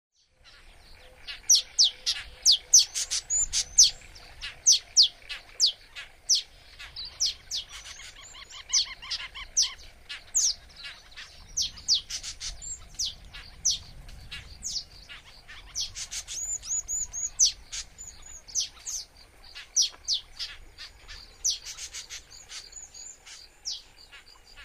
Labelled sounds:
Black-headed Weaver (Ploceus melanocephalus)
- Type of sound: call
- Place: Marsh east of Soroti, Uganda
- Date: 2022-06-14 16:00
- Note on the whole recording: Also frogs